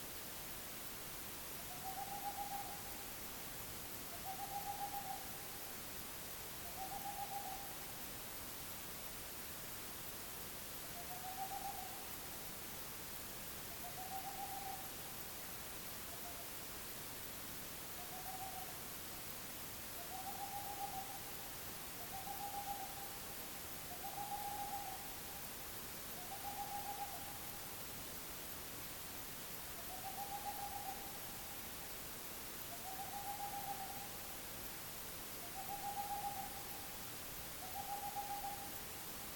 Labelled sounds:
Boreal Owl (Aegolius funereus)
- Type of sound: song